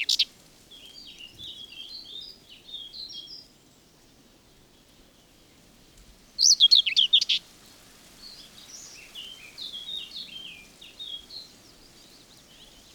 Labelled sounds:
Common Whitethroat (Curruca communis)
- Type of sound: song